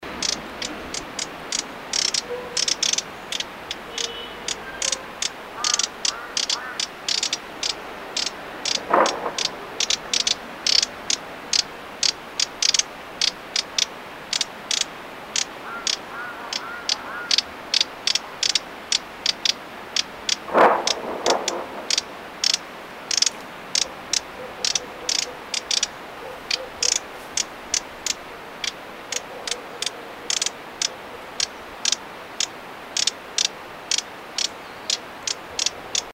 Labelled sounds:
Hume's Bush Warbler (Horornis brunnescens)
- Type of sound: call
- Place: Trongsa, Trongsa, Bhutan
- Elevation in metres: 2200
- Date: 2012-11-14 11:30
- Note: A pair seen here on a bushy slope between the hotel and the Dzong. After playback of XC115196. Filtered for river noise